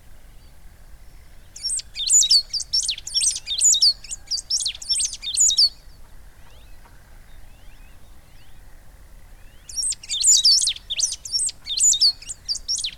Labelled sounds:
Pampa Finch (Embernagra platensis)
- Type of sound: song